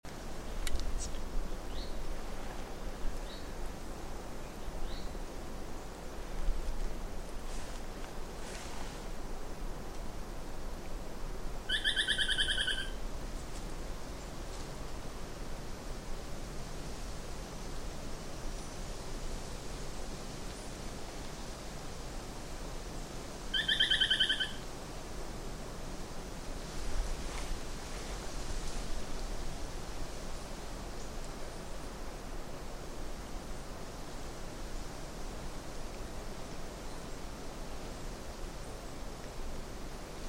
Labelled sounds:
Spillmann's Tapaculo (Scytalopus spillmanni)
- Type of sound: call
- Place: RNA El Colibrí del Sol, Páramo de Frontino, Antioquia, Colombia
- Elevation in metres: 3500
- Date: 2016-04-16 14:30